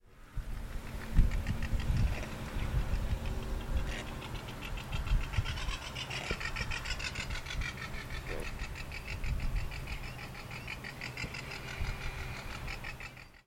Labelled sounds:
Swallow-tailed Gull (Creagrus furcatus)
- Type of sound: alarm call
- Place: Isla Genovesa, Galapagos, Ecuador
- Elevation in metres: 40
- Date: 2016-07-30 16:00
- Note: Gruff calls of adult bird; several pairs in area and calling when a bird of a different pair gets too close